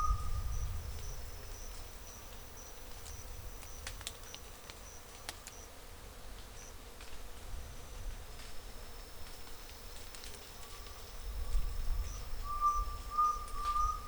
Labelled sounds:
Undulated Tinamou (Crypturellus undulatus)
- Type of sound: song